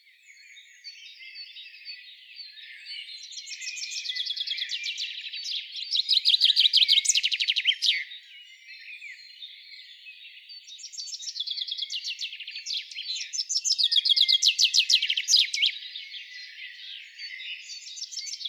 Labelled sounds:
Common Chaffinch (Fringilla coelebs)
- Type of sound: song